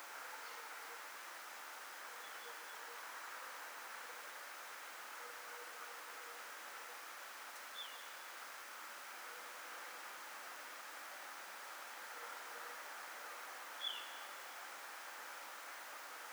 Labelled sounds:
Little Ringed Plover (Charadrius dubius)
- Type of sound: nocturnal flight call
- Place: Plaça Vila VNG - Catalunya, Spain
- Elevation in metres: 20
- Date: 2023-04-04 04:44